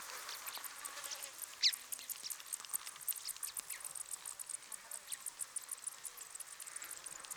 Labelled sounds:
Blyth's Pipit (Anthus godlewskii)
- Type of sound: call
- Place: Ögiy, Ulziit, Arkhangai, Mongolia
- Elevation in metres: 1300
- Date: 2022-09-08 19:00